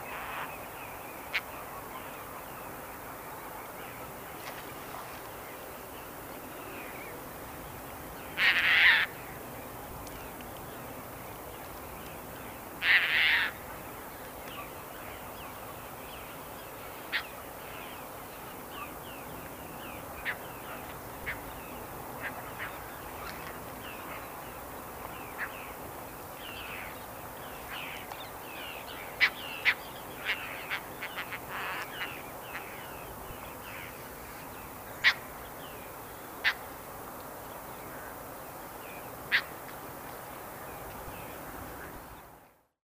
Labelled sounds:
Caspian Tern (Hydroprogne caspia)
- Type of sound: flight call